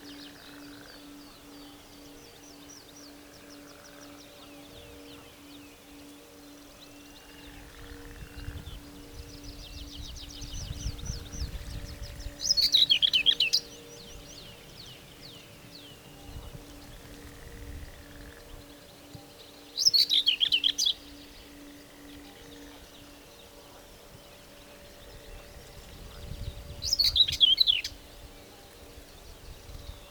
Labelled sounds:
Common Whitethroat (Curruca communis)
- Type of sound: song